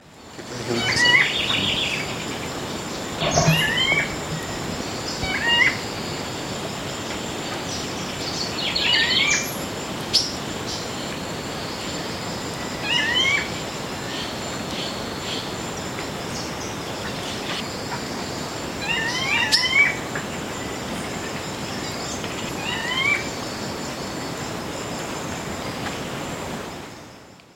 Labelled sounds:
Spectacled Thrush (Turdus nudigenis)
- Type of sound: song
- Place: Hacienda Guáquira, San Felipe, Yaracuy, Venezuela
- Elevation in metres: 130
- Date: 2015-09-26 10:30
- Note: Altura media al borde de plantaciones de Cacao, día soleado